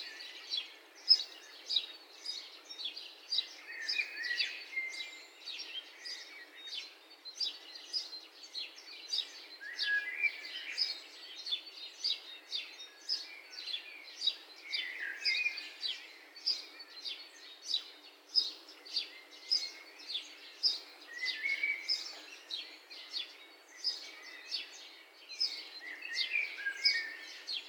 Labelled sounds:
House Sparrow (Passer domesticus)